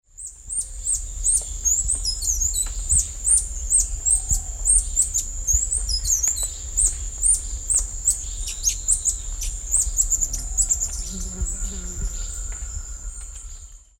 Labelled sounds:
Stripe-throated Hermit (Phaethornis striigularis)
- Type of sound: call, song
- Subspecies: subrufescens
- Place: Esmeraldas: Playa de Oro, village and vicinity, Río Santiago, Ecuador
- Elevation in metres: 60
- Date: 1996-09-26